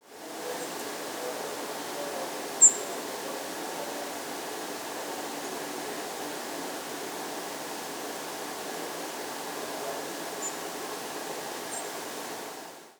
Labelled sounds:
European Robin (Erithacus rubecula)
- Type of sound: nocturnal flight call
- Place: Cordes-sur-Ciel, Tarn, Occitanie, France
- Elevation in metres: 280
- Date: 2021-09-22 23:05
- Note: High-pass filtered (1500Hz, 6dB). sd702 + clippy em272 + 30cm parabola